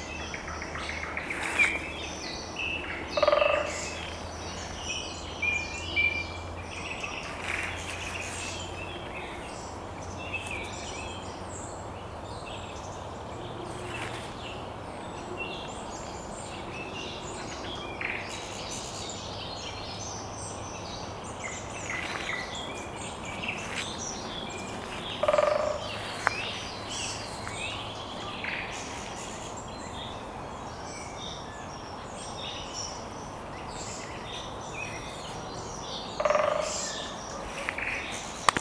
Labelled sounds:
Great Spotted Woodpecker (Dendrocopos major)
- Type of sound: drumming